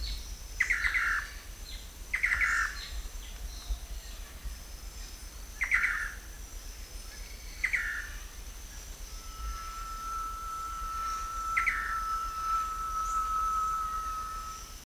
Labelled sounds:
Brazilian Tinamou (Crypturellus strigulosus)
- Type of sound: song